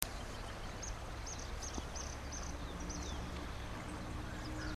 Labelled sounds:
Torrent Tyrannulet (Serpophaga cinerea)
- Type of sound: song
- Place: Urubamba, Cuzco, Peru
- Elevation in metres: 2885